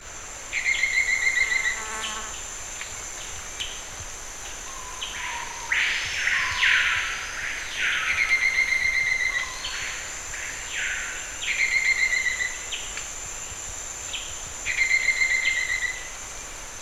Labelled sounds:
Dwarf Tyrant-Manakin (Tyranneutes stolzmanni)